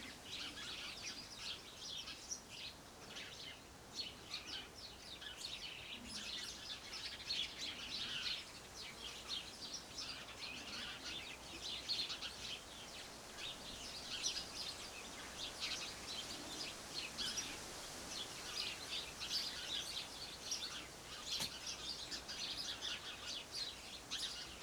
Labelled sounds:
House Sparrow (Passer domesticus)
- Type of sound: call